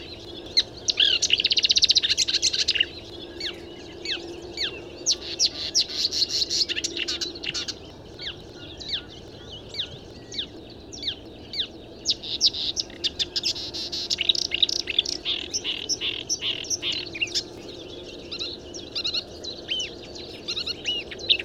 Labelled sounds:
Marsh Warbler (Acrocephalus palustris)
- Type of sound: song
- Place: Lexmond, Vijfheerenlanden, Utrecht, Netherlands
- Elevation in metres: 0
- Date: 2021-05-30 09:00